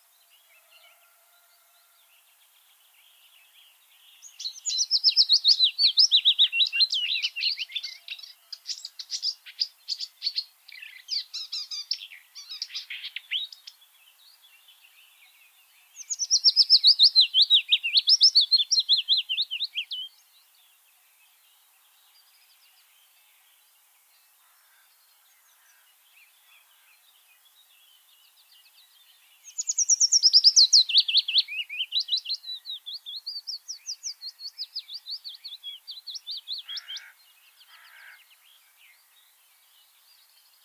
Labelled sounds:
Willow Warbler (Phylloscopus trochilus)
- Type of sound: song